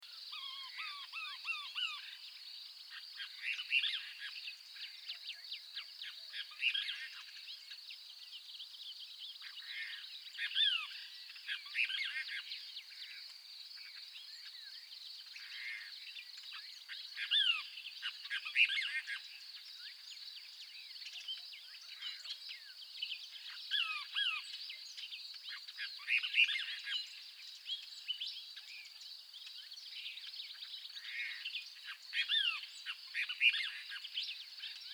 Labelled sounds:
Cassin's Kingbird (Tyrannus vociferans)
- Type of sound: dawn song
- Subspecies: vociferans
- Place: Portal, Arizona, United States
- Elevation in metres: 1400
- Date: 2018-07-18 04:54